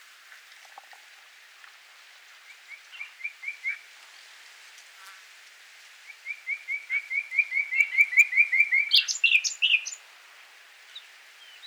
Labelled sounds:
Common Nightingale (Luscinia megarhynchos)
- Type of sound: song